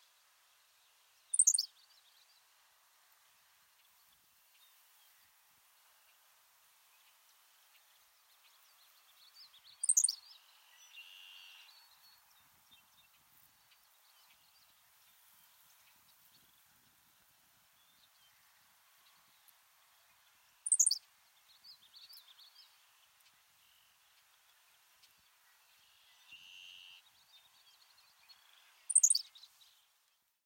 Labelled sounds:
Henslow's Sparrow (Centronyx henslowii)
- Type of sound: song